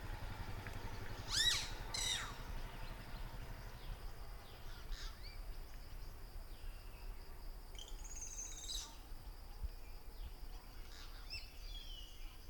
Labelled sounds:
Southern Hill Myna (Gracula indica)
- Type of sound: call, song
- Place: Wayanad, Kerala, India
- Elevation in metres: 750
- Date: 2019-05-04 18:00